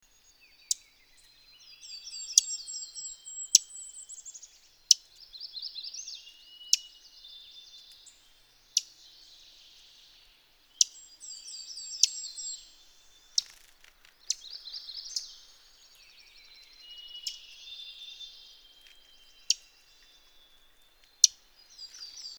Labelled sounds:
Lincoln's Sparrow (Melospiza lincolnii)
- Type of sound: call
- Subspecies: lincolnii
- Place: Moscovic Road, Aroostook Co., Maine, United States
- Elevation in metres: 230
- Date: 2011-05-29 08:15